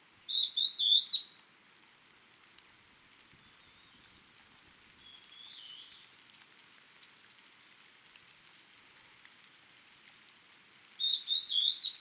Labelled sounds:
Stripe-backed Antbird (Myrmorchilus strigilatus)
- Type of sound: song